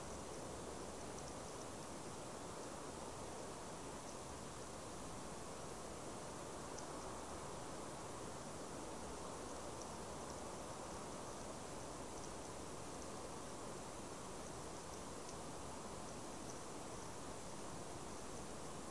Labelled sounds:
Cetti's Warbler (Cettia cetti)
- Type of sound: song